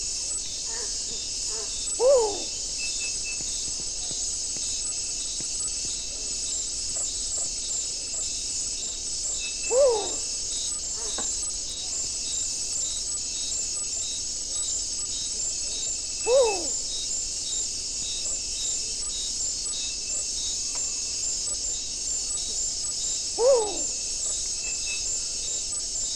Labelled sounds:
Black-banded Owl (Strix huhula)
- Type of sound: song
- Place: La Selva lodge, Napo, Ecuador
- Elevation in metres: 200
- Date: 1993-01-03
- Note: ID certainty 100%. (Archiv. tape 8 side A track 12 seq. A)